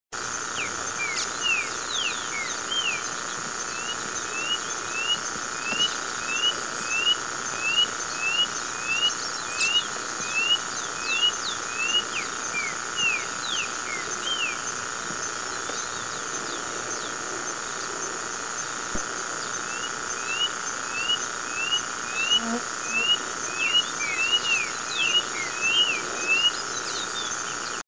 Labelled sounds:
White-bellied Seedeater (Sporophila leucoptera)
- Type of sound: song
- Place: Joanópolis, SP, Brazil
- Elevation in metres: 930